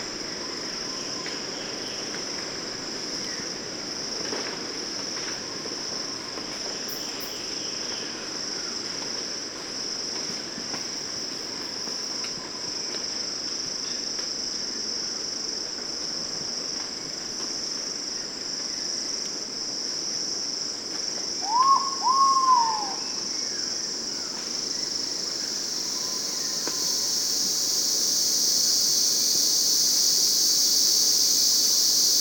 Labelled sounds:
Ivory-breasted Pitta (Pitta maxima)
- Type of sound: song